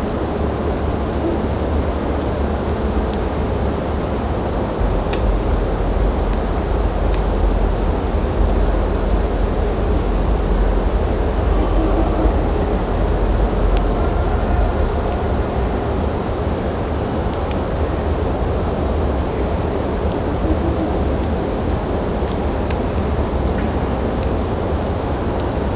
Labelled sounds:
Ural Owl (Strix uralensis)
- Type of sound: song